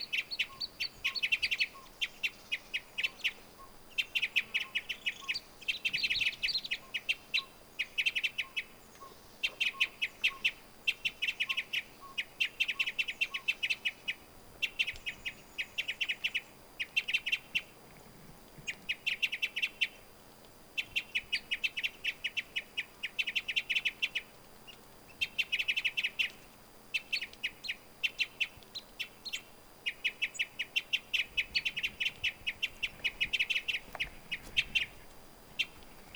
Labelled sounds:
Red Crossbill (Loxia curvirostra)
- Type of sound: alarm call